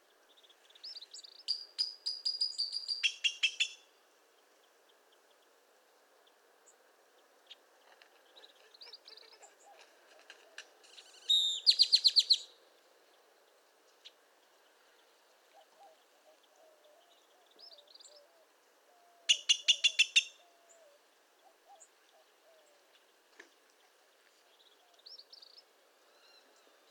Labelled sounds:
Great-tailed Grackle (Quiscalus mexicanus)
- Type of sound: song